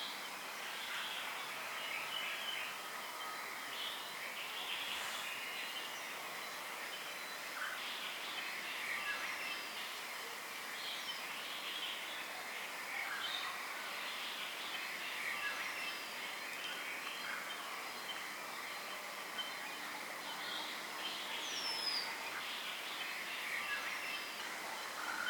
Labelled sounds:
Scaly-throated Honeyguide (Indicator variegatus)
- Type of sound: song